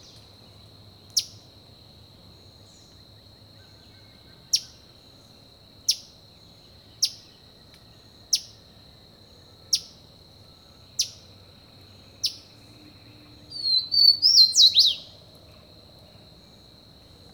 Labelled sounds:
Swainson's Warbler (Limnothlypis swainsonii)